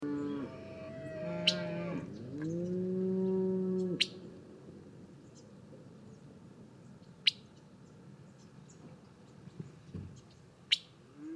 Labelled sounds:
Dickcissel (Spiza americana)
- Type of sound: call
- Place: Rodeo, Hidalgo County, New Mexico, United States
- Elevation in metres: 1200
- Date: 2019-09-14 07:59
- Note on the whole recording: single bird, looking like an immature male, 5 m up on a dead branch in a pecan tree; mostly chips, plus a perched buzz after 0:47 then a buzz series with some other interesting notes (almost like subsong) as it departed after 1:20; good calls but ugly cows!